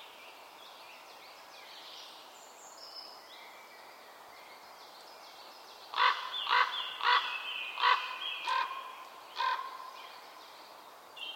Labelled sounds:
Northern Raven (Corvus corax)
- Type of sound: call